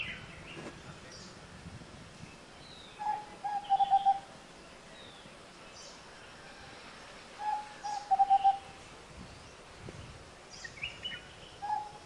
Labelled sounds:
Indian Scimitar Babbler (Pomatorhinus horsfieldii)
- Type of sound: song
- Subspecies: horsfieldii
- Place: Mahabaleshwar, Satara, Maharashtra, India
- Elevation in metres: 1300
- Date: 2010-11-14 08:12
- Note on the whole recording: Habitat: Woodland